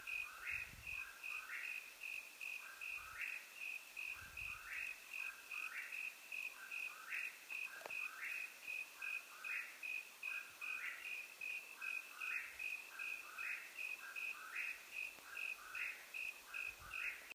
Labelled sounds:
Mexican Whip-poor-will (Antrostomus arizonae)
- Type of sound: song
- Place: Willcox, Cochise County, Arizona, United States
- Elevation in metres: 1600
- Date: 2017-06-18 19:30